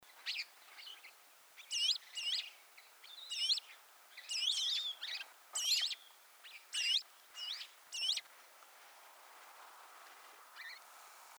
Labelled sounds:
African Crimson-winged Finch (Rhodopechys alienus)
- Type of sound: flight call
- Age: adult
- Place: Oukaimeden, Al Haouz, Marrakech-Safi, Morocco
- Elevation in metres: 2600
- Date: 2022-12-13 08:57
- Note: Group of at least 30